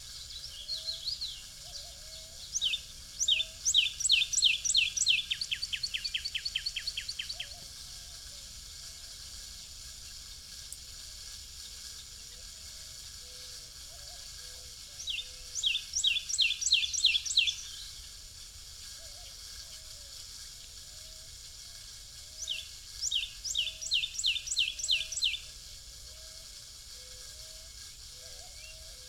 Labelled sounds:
Northern Cardinal (Cardinalis cardinalis)
- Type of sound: song